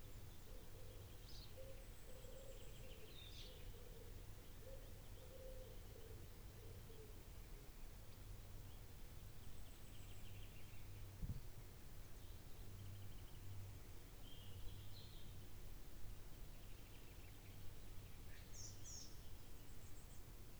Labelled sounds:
Common Wood Pigeon (Columba palumbus)
- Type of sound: song